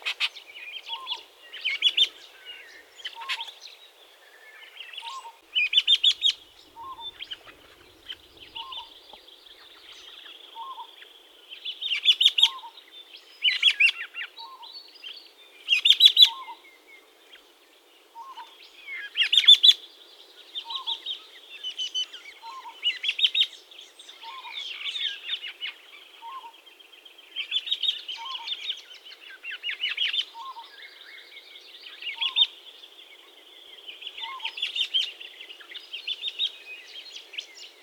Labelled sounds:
Chestnut-crowned Babbler (Pomatostomus ruficeps)
- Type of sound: call
- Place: Bowra Station, near Cunnamulla, Queensland, Australia
- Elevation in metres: 200
- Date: 2016-09-03 10:30
- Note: Three birds present